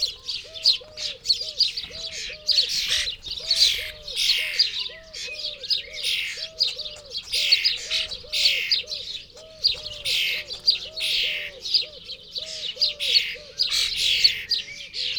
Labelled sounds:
Common Starling (Sturnus vulgaris)
- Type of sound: call, flight call
- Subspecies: vulgaris
- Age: juvenile
- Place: Ryedale District (near Helperthorpe), North Yorkshire, England, United Kingdom
- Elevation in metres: 80
- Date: 2019-06-03 05:20